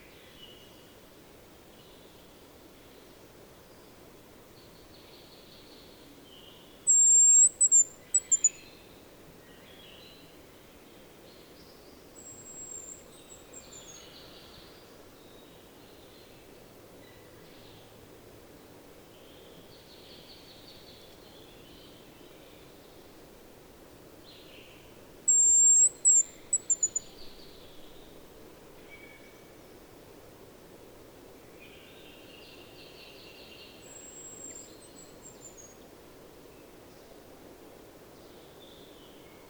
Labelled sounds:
Hazel Grouse (Tetrastes bonasia)
- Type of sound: song